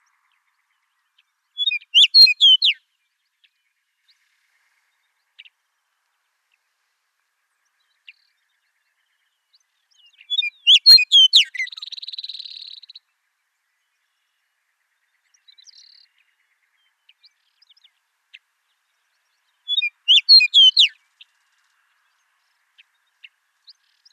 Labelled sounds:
Western Meadowlark (Sturnella neglecta)